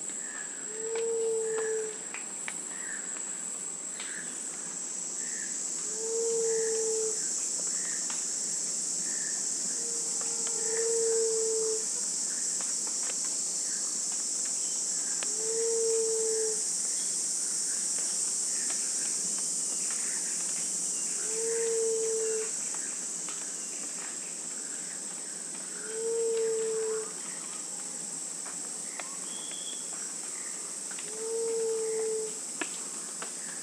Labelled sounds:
Grey-chested Dove (Leptotila cassinii)
- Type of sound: song